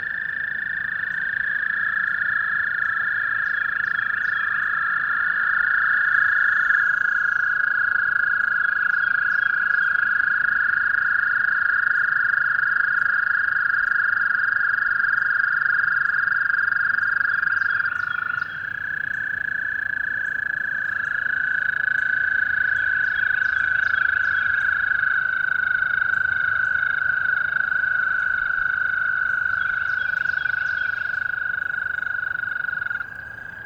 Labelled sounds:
American Toad (Anaxyrus americanus)
- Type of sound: advertisement call